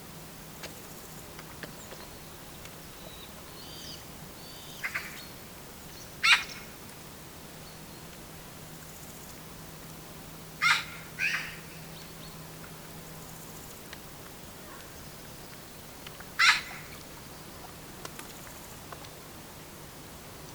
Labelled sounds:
Eurasian Magpie (Pica pica)
- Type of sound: call